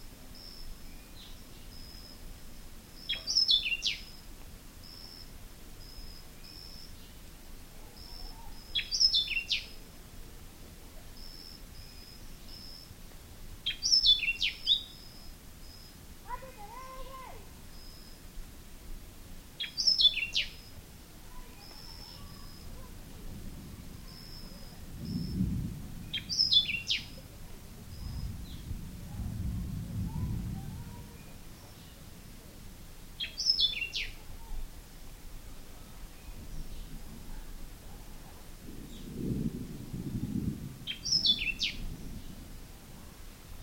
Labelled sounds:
Orange-billed Nightingale-Thrush (Catharus aurantiirostris)
- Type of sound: song